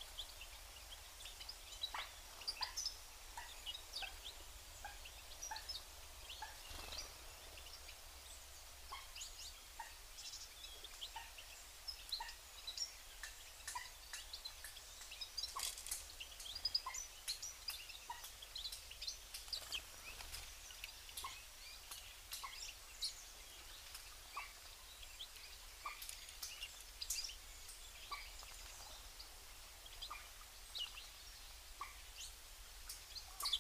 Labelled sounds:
European Goldfinch (Carduelis carduelis)